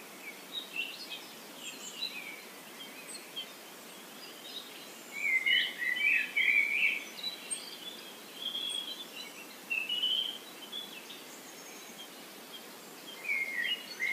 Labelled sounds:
Common Firecrest (Regulus ignicapilla)
- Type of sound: call